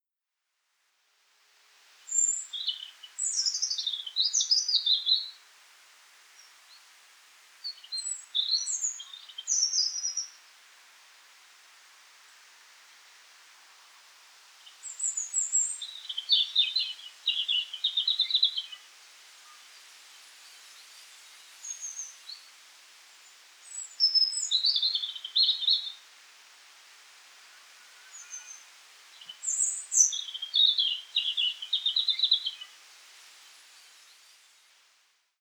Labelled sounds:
European Robin (Erithacus rubecula)
- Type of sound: song
- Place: De Cocksdorp, Texel, Noord-Holland, Netherlands
- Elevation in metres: 0
- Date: 2019-10-06 18:15